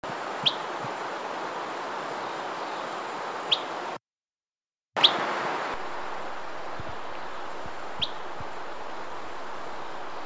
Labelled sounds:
Pine Flycatcher (Empidonax affinis)
- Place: Sra. Madre Occidental near Madera, Chihuahua, Mexico
- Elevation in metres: 2400
- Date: 2006-07-17